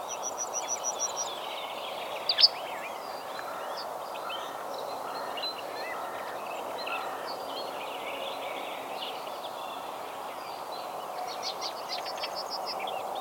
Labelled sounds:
Eurasian Tree Sparrow (Passer montanus)
- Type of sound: song